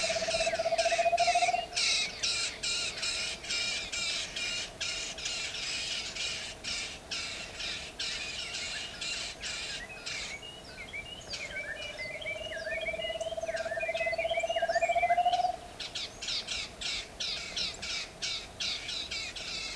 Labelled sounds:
Undulated Antpitta (Grallaria squamigera)
- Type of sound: song